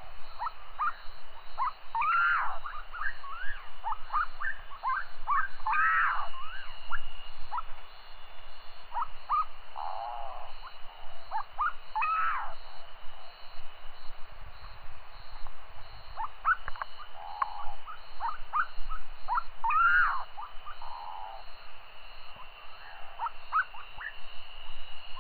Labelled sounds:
Pauraque (Nyctidromus albicollis)
- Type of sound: call